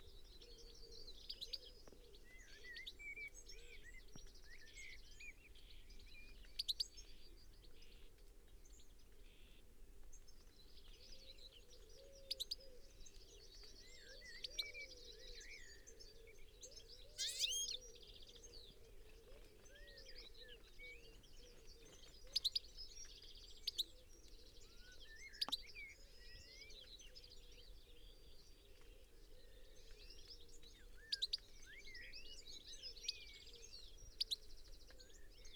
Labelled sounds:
European Goldfinch (Carduelis carduelis)
- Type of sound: call, flight call
- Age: adult
- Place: Ryedale District (near Helperthorpe), North Yorkshire, England, United Kingdom
- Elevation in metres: 80
- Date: 2023-06-15 05:46
- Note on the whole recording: Goldfinch call ... not edited ... background noise